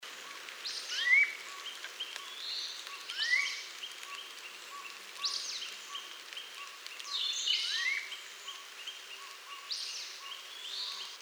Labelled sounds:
White-throated Thrush (Turdus assimilis)
- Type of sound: call
- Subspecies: calliphthongus
- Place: Arroyo Hondo, Km 260 on Carretera 16 west of Yécora, Sonora, Mexico
- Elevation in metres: 1600
- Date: 2013-08-16 15:44
- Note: not seen (but species definitely present), perhaps alarm/mobbing call to Mtn. Pygmy-Owl